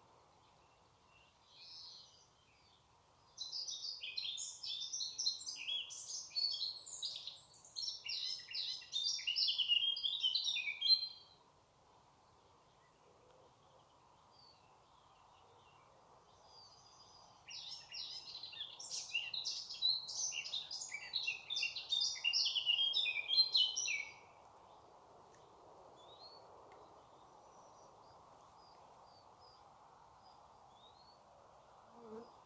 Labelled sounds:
Eurasian Blackcap (Sylvia atricapilla)
- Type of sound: song